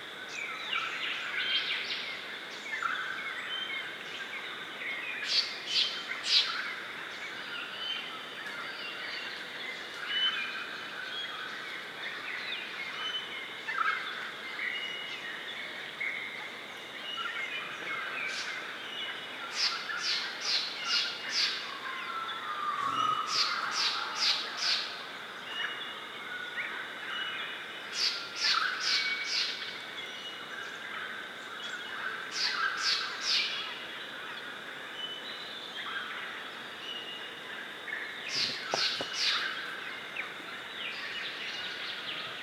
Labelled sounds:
White-naped Honeyeater (Melithreptus lunatus)
- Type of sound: call